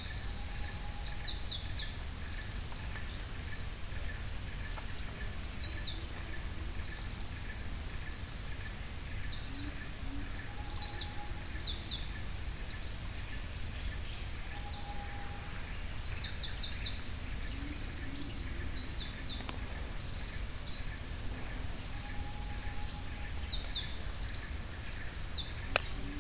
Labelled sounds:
Ruby-cheeked Sunbird (Chalcoparia singalensis)